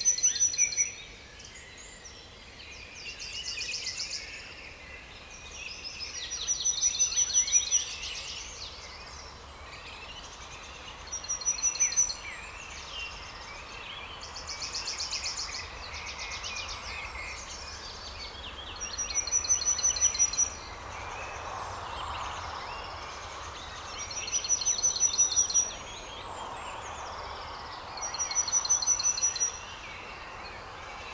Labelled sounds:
Tree Pipit (Anthus trivialis)